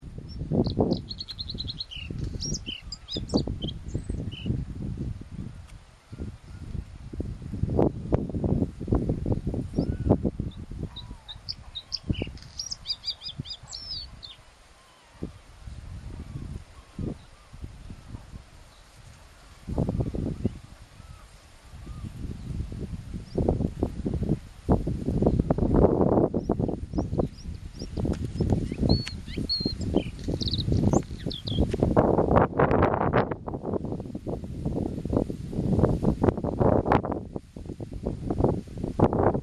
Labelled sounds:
Bluethroat (Luscinia svecica)
- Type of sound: song
- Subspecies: volgae
- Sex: male
- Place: Toky, Pidvolochys'kyi district, Ternopil's'ka oblast, Ukraine
- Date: 2017-04-18 12:12